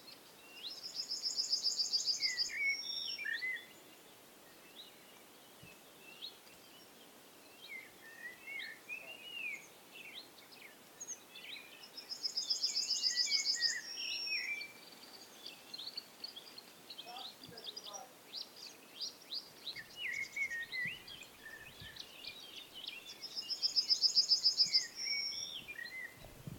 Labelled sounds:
Yellowhammer (Emberiza citrinella)
- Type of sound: song